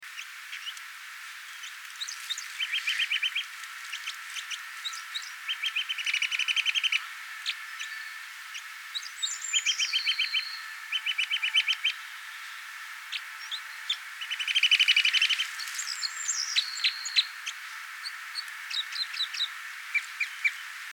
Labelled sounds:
Red Crossbill (Loxia curvirostra)
- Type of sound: song
- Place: Dwingelderveld, Drenthe, Netherlands
- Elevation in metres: 5
- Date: 2009-04-01